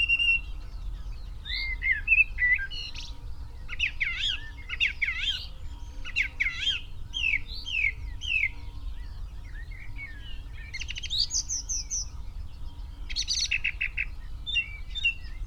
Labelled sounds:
Song Thrush (Turdus philomelos)
- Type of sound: song